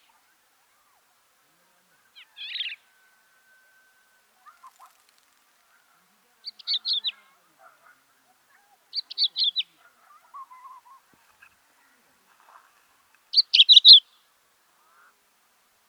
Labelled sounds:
Thekla's Lark (Galerida theklae)
- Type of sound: song